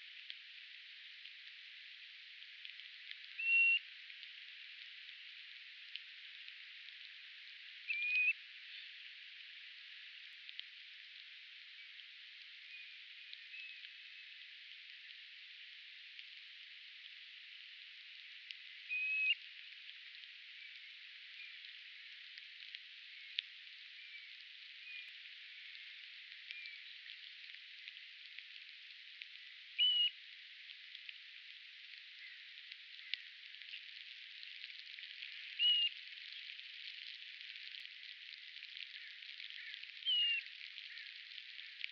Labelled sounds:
European Golden Plover (Pluvialis apricaria)
- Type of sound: flight call